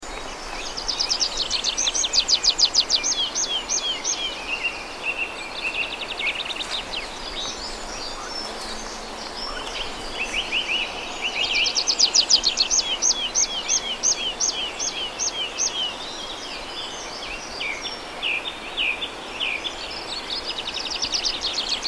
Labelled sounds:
Tree Pipit (Anthus trivialis)
- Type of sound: song
- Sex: male
- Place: San Vicenzo de Marantes, Busto, Santiago de Compostela, A Coruña, Galicia, Spain
- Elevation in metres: 300
- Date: 2021-04-24 11:00
- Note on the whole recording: HPF 400